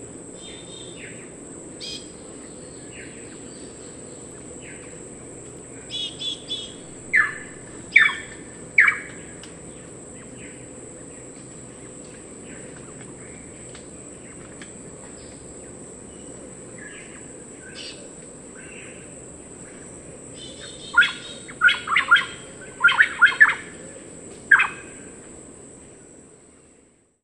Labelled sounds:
Polynesian Wattled Honeyeater (Foulehaio carunculatus)